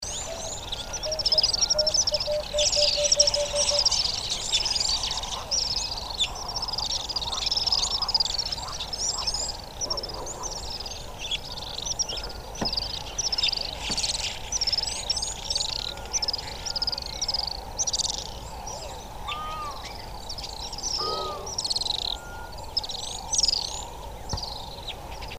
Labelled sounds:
Little Swift (Apus affinis)
- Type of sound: call
- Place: South Luangwa National Park Lodge, Zambia
- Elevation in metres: 510
- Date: 2006-09-01 07:30